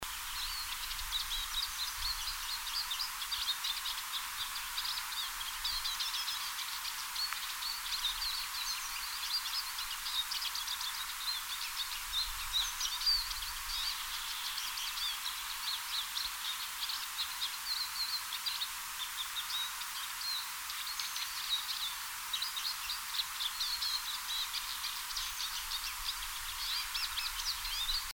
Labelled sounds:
Eurasian Siskin (Spinus spinus)
- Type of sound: song
- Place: Meadow Nannhofen, Oberbayern, Bayern, Germany
- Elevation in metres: 550
- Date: 2018-03-21 09:00